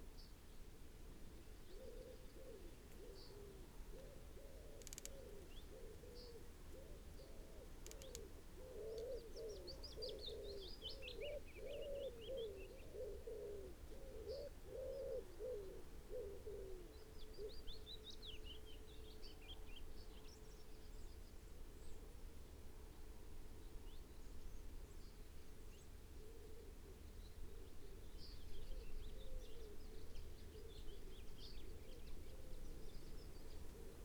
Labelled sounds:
Willow Warbler (Phylloscopus trochilus)
- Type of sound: song